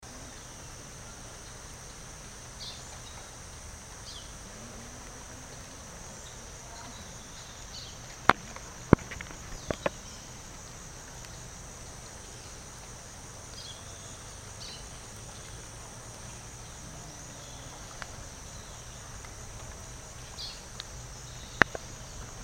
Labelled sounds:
Variable Seedeater (Sporophila corvina)
- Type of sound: call
- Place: Lancetilla Botanical Gardens (Tela), Honduras
- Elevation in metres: 30
- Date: 2016-02-05 06:00